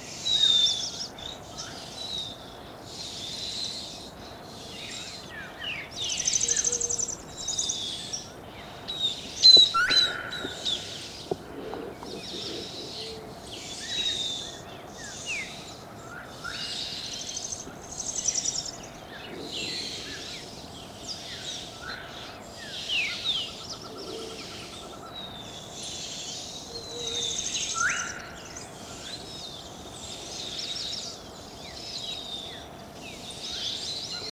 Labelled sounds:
Pale-browed Tinamou (Crypturellus transfasciatus)
- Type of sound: song